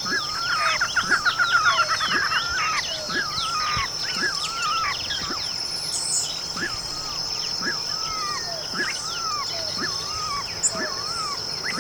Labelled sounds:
Paint-billed Crake (Neocrex erythrops)
- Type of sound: call
- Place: Iberia, Madre de Dios, Peru
- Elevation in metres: 300
- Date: 2011-11-15 05:15